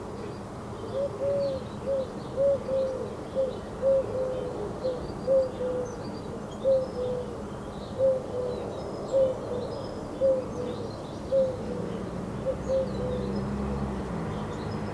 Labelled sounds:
Eurasian Collared Dove (Streptopelia decaocto)
- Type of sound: song
- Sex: male
- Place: Great Britain (near Shirley), West Midlands, England, United Kingdom
- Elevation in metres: 130
- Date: 2021-07-12 05:00
- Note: Recorded in a suburban garden where they are presently attempting to breed. No modifications to the recording which has feint bird song from other species present, House Sparrow & Goldfinch